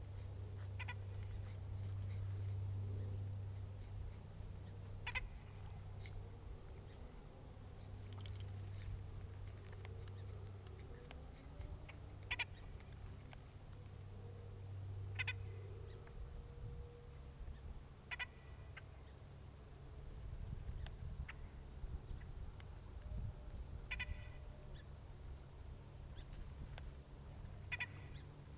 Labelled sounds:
Great-tailed Grackle (Quiscalus mexicanus)
- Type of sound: call
- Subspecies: nelsoni
- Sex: male
- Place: Lake Skinner County Park, Riverside County, California, United States
- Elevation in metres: 460
- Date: 2016-02-19 15:10